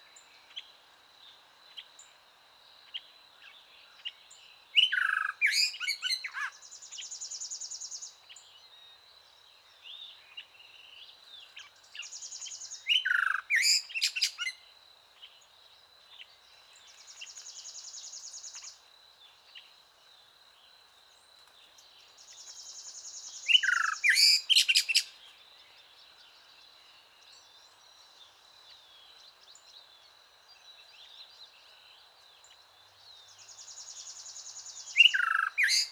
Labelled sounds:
Blue Mockingbird (Melanotis caerulescens)